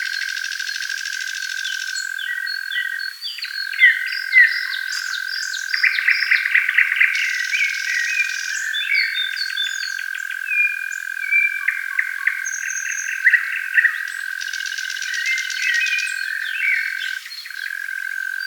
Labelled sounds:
European mole cricket (Gryllotalpa gryllotalpa)
- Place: Gmina Trzcianne, łomżyński, podlaskie, Poland
- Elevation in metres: 100
- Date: 2019-06-03 21:30